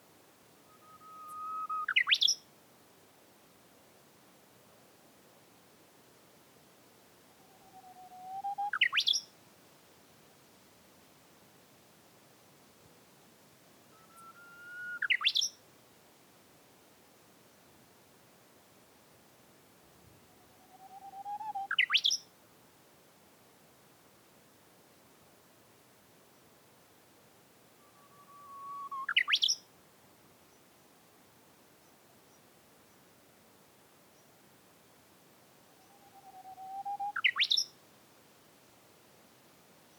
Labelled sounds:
Manchurian Bush Warbler (Horornis canturians)